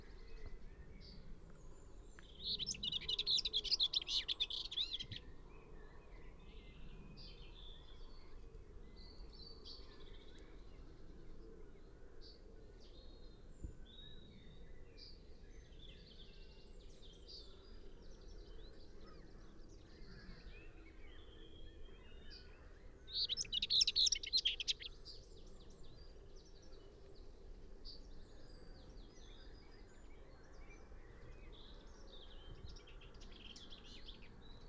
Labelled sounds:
Lesser Whitethroat (Curruca curruca)
- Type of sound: song
- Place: Ryedale District (near West Lutton), North Yorkshire, England, United Kingdom
- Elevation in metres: 100
- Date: 2016-05-04 06:42